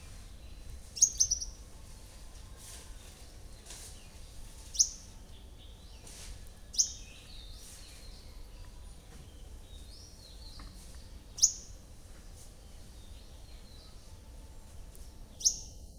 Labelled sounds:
Fork-tailed Sunbird (Aethopyga christinae)
- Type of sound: call
- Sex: male
- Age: adult
- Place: Xiamen, Fujian, China
- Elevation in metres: 150
- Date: 2023-04-27 10:48